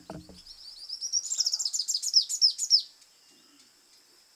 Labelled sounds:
Olive-bellied Sunbird (Cinnyris chloropygius)
- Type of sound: call, song
- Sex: male
- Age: adult
- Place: Lobeke National Park, Petite savanna, Cameroon
- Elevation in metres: 420
- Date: 2019-03-13 09:30
- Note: One male solitary close to the forest edge, feeding on flowers of a Leguminosae